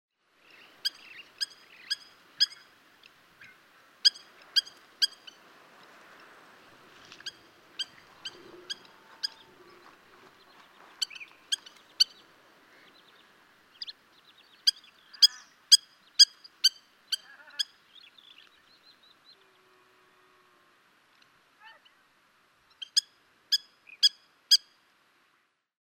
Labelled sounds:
Spur-winged Lapwing (Vanellus spinosus)
- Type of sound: call
- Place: Bilen Lodge area, Ethiopia
- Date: 2015-12-06 15:00